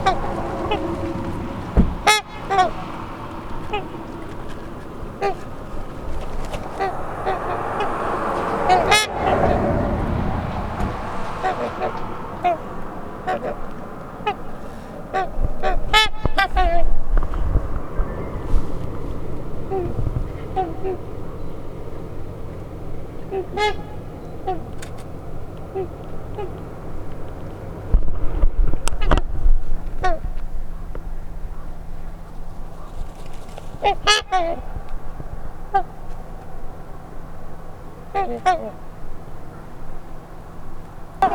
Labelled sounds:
Trumpeter Swan (Cygnus buccinator)
- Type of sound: Wing sounds of a pair landing at about 40 seconds. Some wind and traffic noise